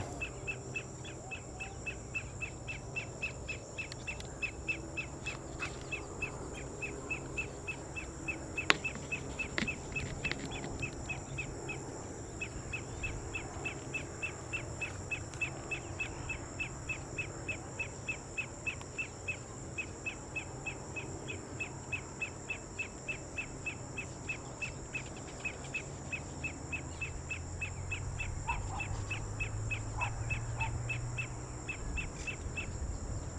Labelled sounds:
Greater Yellowlegs (Tringa melanoleuca)
- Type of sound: alarm call
- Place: Barcelona de Indios, Bolívar, Colombia
- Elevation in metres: 2
- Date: 2016-12-06 06:30
- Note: Alarm call from a puddle at the edge of a horse pasture/wet meadow